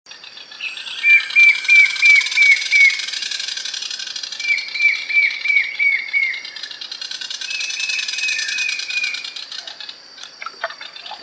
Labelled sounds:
Squirrel Cuckoo (Piaya cayana)
- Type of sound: song
- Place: Foz do Iguaçu, Foz do Iguaçu, Paraná, Brazil
- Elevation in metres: 180
- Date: 2017-09-23 08:08